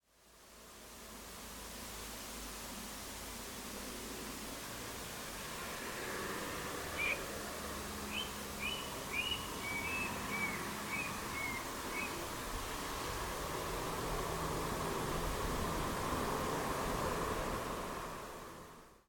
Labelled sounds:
Eurasian Stone-curlew (Burhinus oedicnemus)
- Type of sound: nocturnal flight call
- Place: Great Britain (near Biggleswade), Central Bedfordshire, England, United Kingdom
- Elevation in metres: 30
- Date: 2022-04-10 00:44